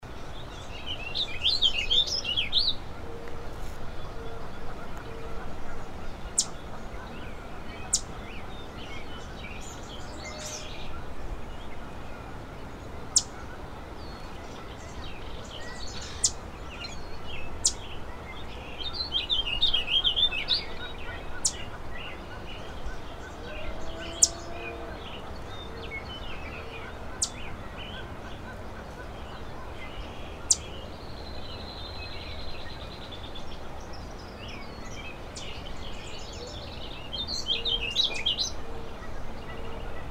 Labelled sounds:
Warbling Vireo (Vireo gilvus)
- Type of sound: song
- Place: White Rocks/Dry Creek Trail Area, Boulder County, Colorado, United States
- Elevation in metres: 1500
- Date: 2015-05-31 05:48
- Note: Natural song from a bird perched in Russian Olives along a lake, by the main trail. Song is 'eastern' style